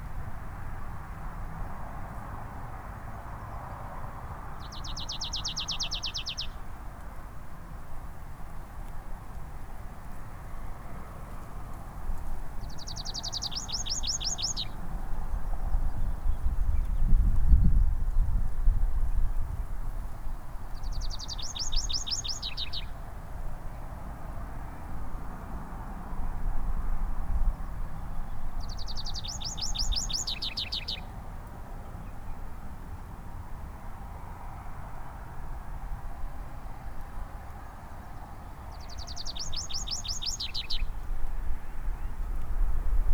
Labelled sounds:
Tree Pipit (Anthus trivialis)
- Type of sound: song